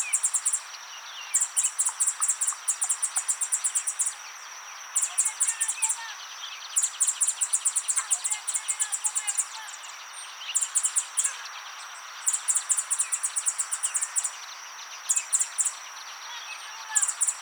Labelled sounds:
Red Fody (Foudia madagascariensis)
- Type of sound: song